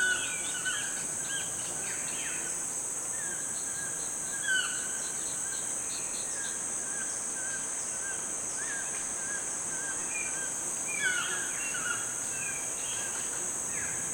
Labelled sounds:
Yellow-throated Toucan (Ramphastos ambiguus)
- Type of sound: song